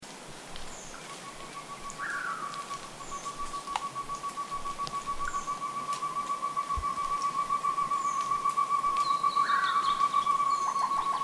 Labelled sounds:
Short-tailed Antthrush (Chamaeza campanisona)
- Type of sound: song
- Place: Monte Alegre, Telêmaco Borba, Paraná, Brazil
- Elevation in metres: 850
- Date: 2012-07-28 07:00